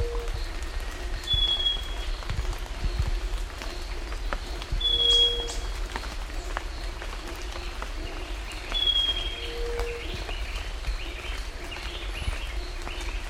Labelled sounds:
Southern Nightingale-Wren (Microcerculus marginatus)
- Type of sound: song